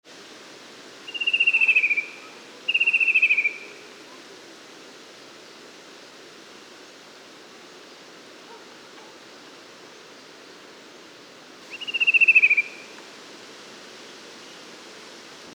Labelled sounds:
Fan-tailed Cuckoo (Cacomantis flabelliformis)
- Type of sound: song
- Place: Derwent Bridge, Walls of Jerusalem NP Tas, Australia
- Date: 2012-01-05 10:12